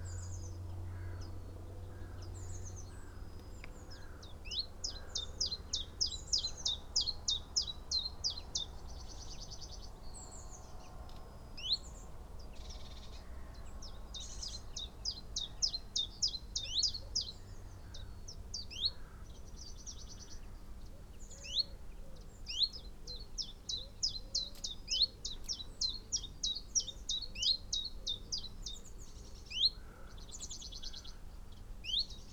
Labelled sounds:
Common Chiffchaff (Phylloscopus collybita)